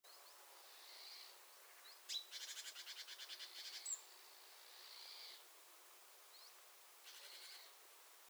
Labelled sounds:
Great Tit (Parus major)
- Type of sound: alarm call
- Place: río jándula, sierra de andújar, jaén, andalucía, Spain
- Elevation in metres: 240
- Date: 2017-11-23
- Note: Ejemplar alarmado al sobrevolar el águila imperial. El hábitat consiste en bosque mixto de pinos y encinas con matorral mediterráneo a la orilla de un río caudaloso